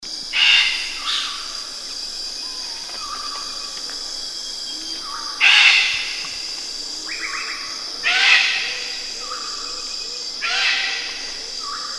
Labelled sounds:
Pesquet's Parrot (Psittrichas fulgidus)
- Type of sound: call
- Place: Keki Lodge area, Madang Province, Papua New Guinea
- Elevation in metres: 900
- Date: 2015-07-31 06:48